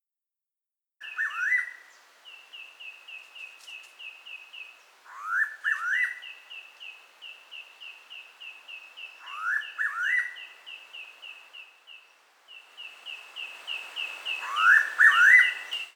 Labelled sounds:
Noisy Pitta (Pitta versicolor)
- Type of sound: song
- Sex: male
- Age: adult
- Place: Diggings Rd, Eungella, Queensland, Australia
- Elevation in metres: 850
- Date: 2019-12-18 05:05
- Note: An adult male seen foraging just off a narrow track. It would stand stretched while it called and then quickly hop a short distance and commence calling again. This it repeated a few times before it fell silent and was not seen or heard again.Recording edited with a noise reducer to eliminate EM interference